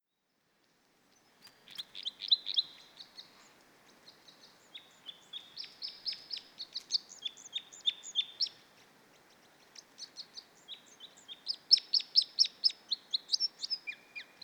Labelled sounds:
Red Crossbill (Loxia curvirostra)
- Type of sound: song
- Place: Uvnäs, Falun Municipality, Dalarnas län, Sweden
- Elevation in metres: 160
- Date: 2021-11-07 12:00